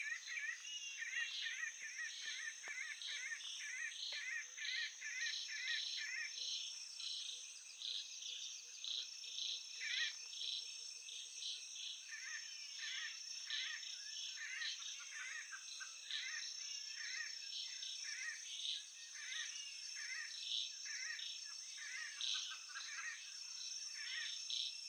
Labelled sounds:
Yellow-browed Camaroptera (Camaroptera superciliaris)
- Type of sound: song